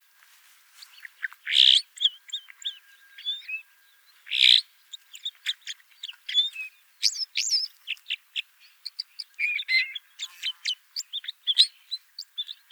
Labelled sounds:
Red Crossbill (Loxia curvirostra)
- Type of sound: subsong
- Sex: male
- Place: Stribugliano, Grosseto, Tuscany, Italy
- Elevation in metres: 1000
- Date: 2012-11-08 12:30